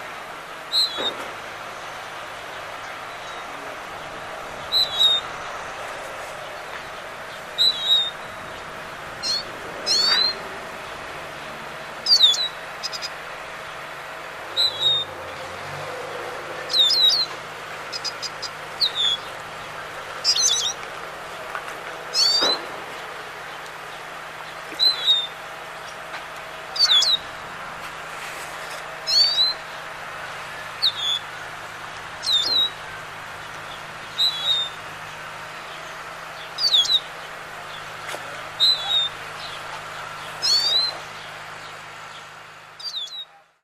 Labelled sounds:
Lesser Goldfinch (Spinus psaltria)